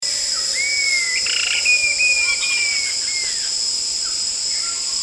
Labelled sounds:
Dusky-tailed Flatbill (Ramphotrigon fuscicauda)
- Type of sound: song
- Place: Manu Wildlife Center, Peru
- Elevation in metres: 250